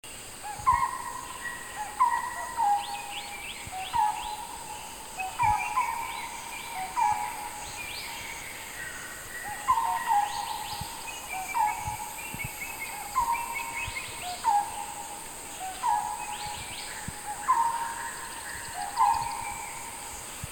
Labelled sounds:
Lineated Barbet (Psilopogon lineatus)
- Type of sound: song
- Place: Tambon Ko, Amphoe Li, Chang Wat Lamphun, Thailand
- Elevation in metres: 450
- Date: 2014-03-09 08:30